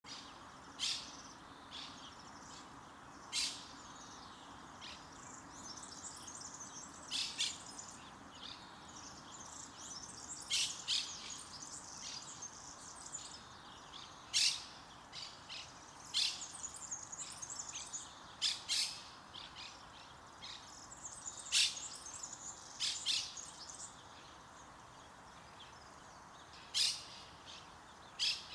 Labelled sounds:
Monk Parakeet (Myiopsitta monachus)
- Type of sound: call
- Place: parque del alamillo, sevilla, andalucía, Spain
- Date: 2016-02-04